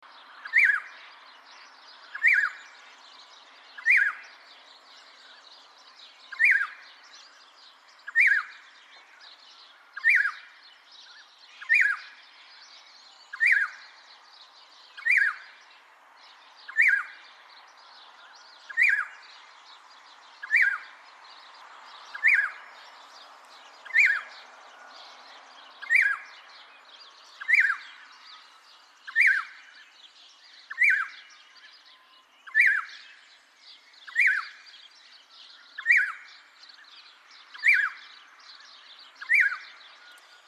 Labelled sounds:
Little Friarbird (Philemon citreogularis)
- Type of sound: call
- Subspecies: citreogularis
- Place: Deniliquin, NSW, Australia
- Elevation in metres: 95
- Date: 2009-11-02
- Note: Not seen. ID by Philip Maher